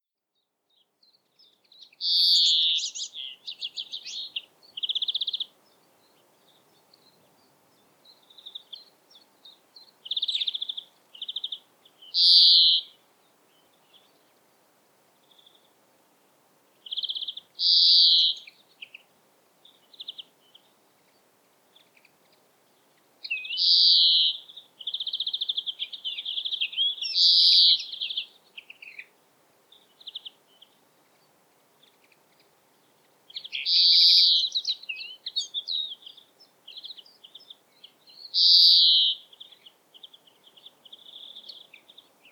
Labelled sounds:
European Greenfinch (Chloris chloris)
- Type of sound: song
- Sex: male
- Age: adult
- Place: Oosterend, Terschelling, Netherlands
- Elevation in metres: 0
- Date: 2021-05-15 09:29